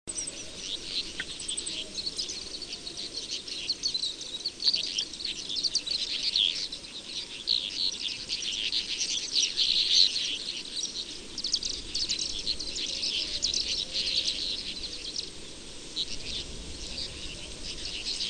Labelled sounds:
Preuss's Cliff Swallow (Petrochelidon preussi)
- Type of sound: call
- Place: coastal plains between Elmina and Komenda, Ghana
- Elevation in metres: 7
- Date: 2016-01-14 18:15
- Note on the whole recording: Flock of 125 individuals, circling high above, before coming in to roost. Mic handling noise and radio in bg